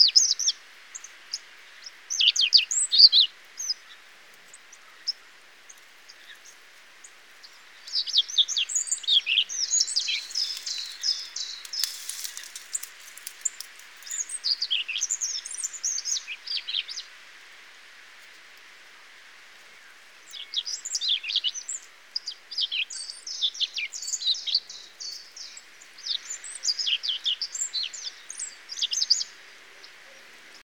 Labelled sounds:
Little Bunting (Emberiza pusilla)
- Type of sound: subsong